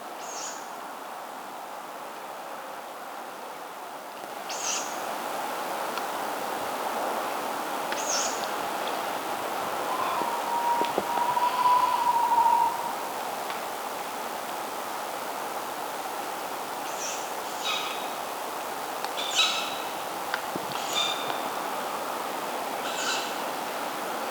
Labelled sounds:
Tawny Owl (Strix aluco)
- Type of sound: begging call